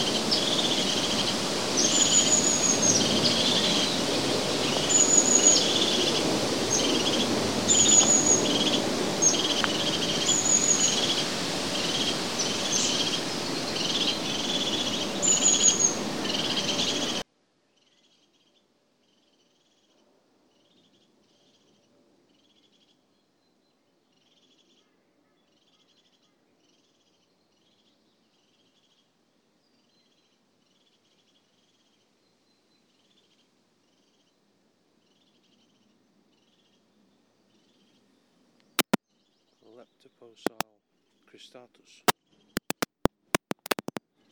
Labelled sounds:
European Crested Tit (Lophophanes cristatus)
- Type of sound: alarm call